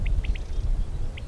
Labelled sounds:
Spectacled Warbler (Curruca conspicillata)
- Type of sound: call, song
- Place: les Séouves-le "carré blanc"/Brunet, France
- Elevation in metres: 650
- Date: 2023-07-04 06:00